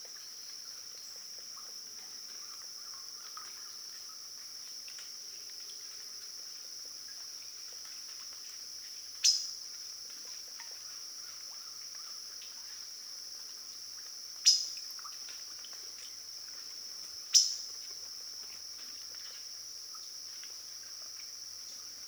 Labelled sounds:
Northern Waterthrush (Parkesia noveboracensis)
- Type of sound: call